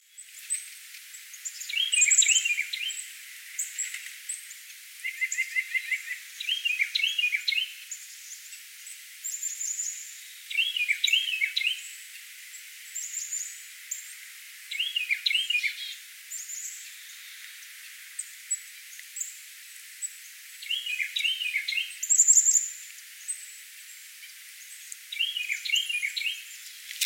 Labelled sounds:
Carolina Wren (Thryothorus ludovicianus)
- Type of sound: song
- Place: Peterborough, Peterborough County, Ontario, Canada
- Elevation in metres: 220
- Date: 2015-01-21 7:50
- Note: This is at the northern edge of the range for this species. This bird has been heard on and off since September. -18 degrees celcius outside but still singing. Recording taken from 15 ft. Other birds potentially on recording are Cardinal and Junco. This was the first of two versions of its song I heard